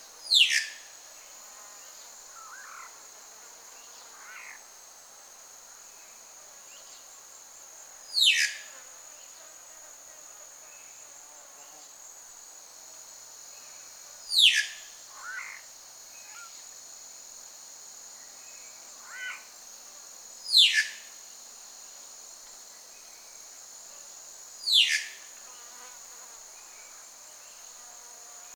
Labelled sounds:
Long-tailed Myna (Mino kreffti)
- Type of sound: call